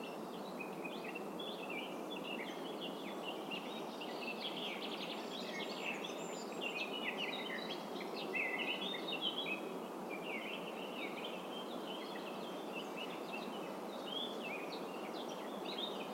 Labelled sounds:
Eurasian Blackcap (Sylvia atricapilla)
- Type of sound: song